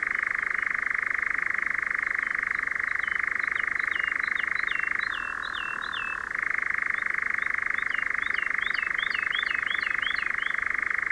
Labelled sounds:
European Nightjar (Caprimulgus europaeus)
- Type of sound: song